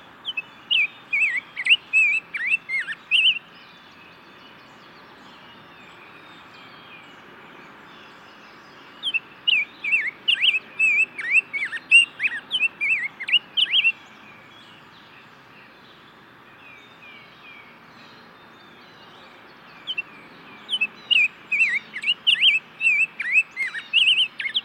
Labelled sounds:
Rose-breasted Grosbeak (Pheucticus ludovicianus)
- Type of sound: song